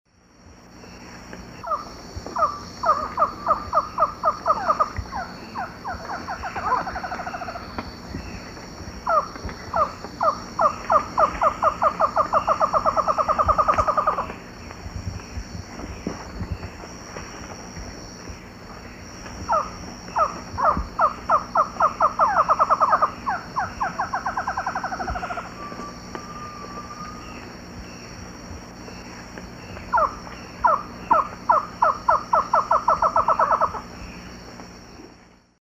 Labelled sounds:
Castelnau's Antshrike (Thamnophilus cryptoleucus)
- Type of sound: duet
- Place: Orellana: river island at Añangu, Ecuador
- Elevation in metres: 220
- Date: 1992-02-07